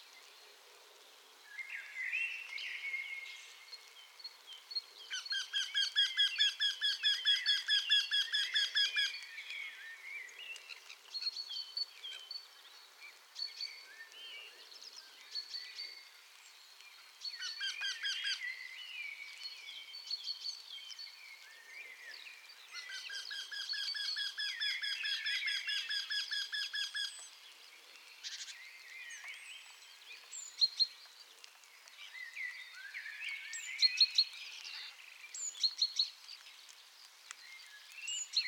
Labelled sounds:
Eurasian Wryneck (Jynx torquilla)
- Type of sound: song